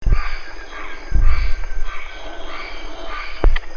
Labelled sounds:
Curl-crested Aracari (Pteroglossus beauharnaisii)
- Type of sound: call
- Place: Ramal Seringal Cachoeira, Xapuri, Acre, Brazil
- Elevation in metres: 260
- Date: 2013-04-26 06:30